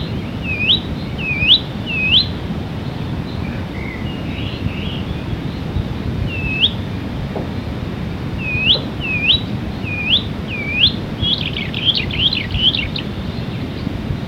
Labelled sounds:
Blyth's Reed Warbler (Acrocephalus dumetorum)
- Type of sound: song